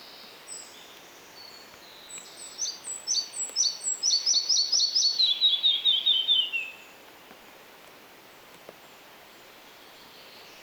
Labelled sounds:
Red-breasted Flycatcher (Ficedula parva)